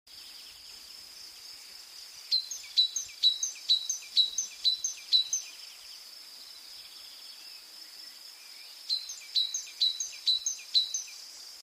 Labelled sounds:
Great Tit (Parus major)
- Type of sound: song
- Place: arroyo algarbe, hinojos, huelva, andalucía, Spain
- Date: 2016-04-14
- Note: Grabado a la orilla de un arroyo semiseco en bosque de álamos y algunos otros árboles con zarzas y otros matorrales